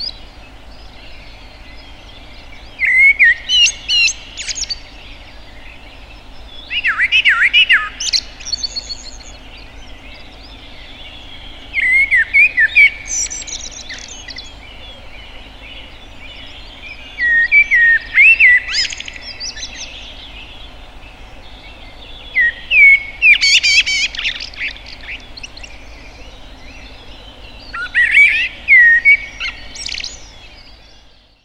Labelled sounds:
Common Blackbird (Turdus merula)
- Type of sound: song